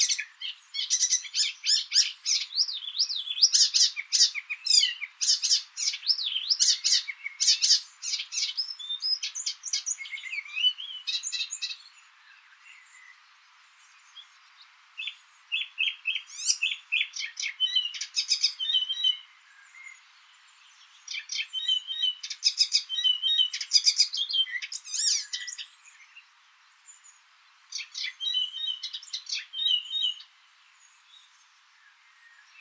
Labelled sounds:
Icterine Warbler (Hippolais icterina)
- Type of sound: song